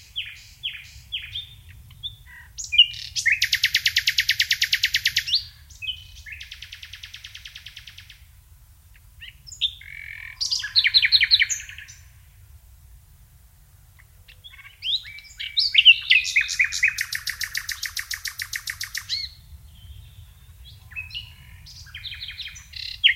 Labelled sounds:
Common Nightingale (Luscinia megarhynchos)
- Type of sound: song